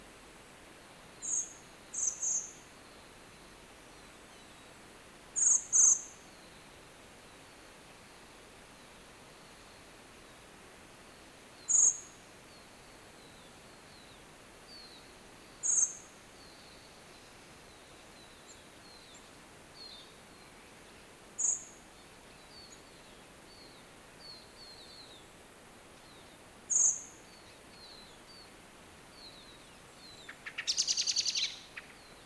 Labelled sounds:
Common Blackbird (Turdus merula)
- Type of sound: call
- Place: Dubrava, Brescki rajon, Brest Region, Belarus
- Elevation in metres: 160
- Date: 2021-09-29 07:10